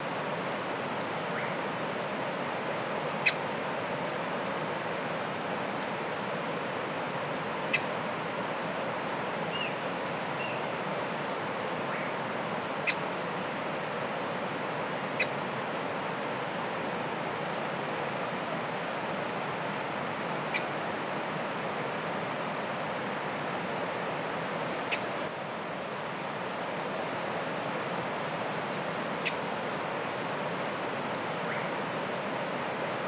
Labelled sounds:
Slaty Spinetail (Synallaxis brachyura)
- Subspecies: caucae
- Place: Western slopes of the Cordillera Central; Quindío Plateu; Department of Quindío, Pijao, Vereda Maizena, Finca La Arboleda and surrounding properties., Colombia
- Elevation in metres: 1779
- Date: 2021-01-04 16:00
- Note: Not seen; in coffee crops with some interspersed, shadow trees. Note: Edited in OceanAudio; converted to .WAV and normalized to -3 dB